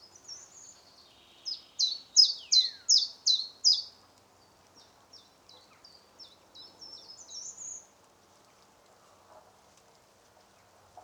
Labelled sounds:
Common Chiffchaff (Phylloscopus collybita)
- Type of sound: song